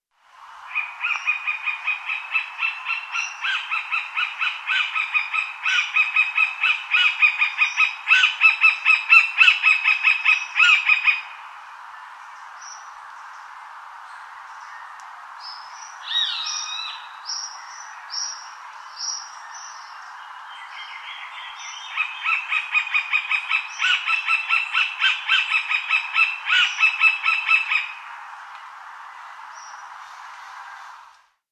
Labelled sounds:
Roadside Hawk (Rupornis magnirostris)
- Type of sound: call
- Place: Villa Rica Coffee plantations, Pasco, Peru
- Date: 2008-08-02 09:00
- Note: ID certainty 100%. (Archiv. tape 536 side A track 3 seq. A)